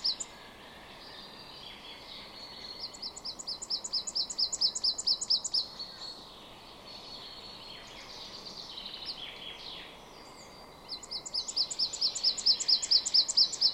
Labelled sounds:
Coal Tit (Periparus ater)
- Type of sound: song